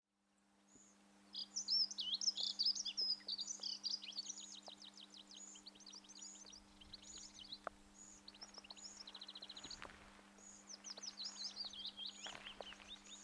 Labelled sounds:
Dunnock (Prunella modularis)
- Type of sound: song
- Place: Rosapenna, Ireland
- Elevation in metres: 10
- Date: 2021-07-06 08:00